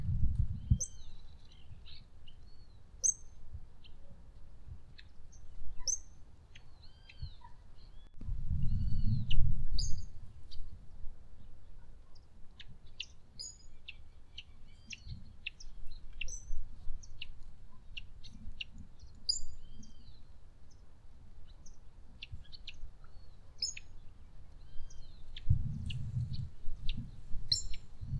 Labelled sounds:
Plumbeous Rail (Pardirallus sanguinolentus)
- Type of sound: call
- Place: Departamento Colón, Entre Ríos, Argentina
- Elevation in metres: 10
- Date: 2020-05-09 08:30